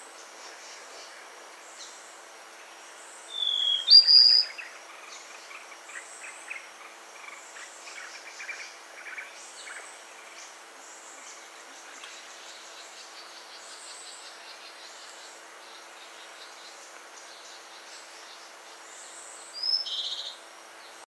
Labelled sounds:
Palawan Flycatcher (Ficedula platenae)
- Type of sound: song